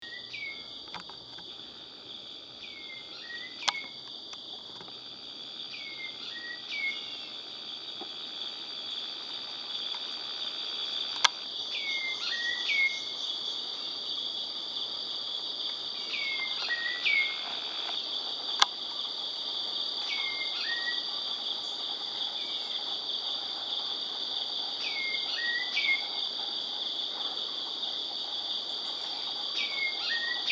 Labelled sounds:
Sooty-headed Wren (Pheugopedius spadix)
- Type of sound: song
- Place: Area natural el sutu Mistrato, Risaralda, Colombia
- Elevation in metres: 1300
- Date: 2013-08-07 10:00